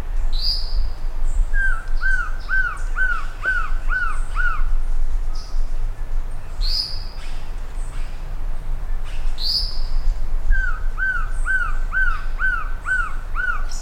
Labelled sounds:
Black-throated Trogon (Trogon rufus)
- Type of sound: song